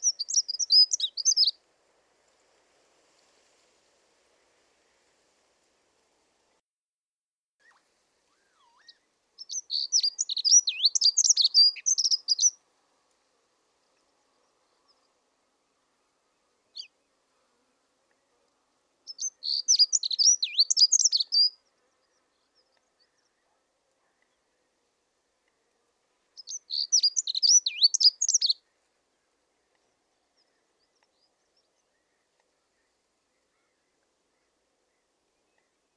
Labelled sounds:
Dunnock (Prunella modularis)
- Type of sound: song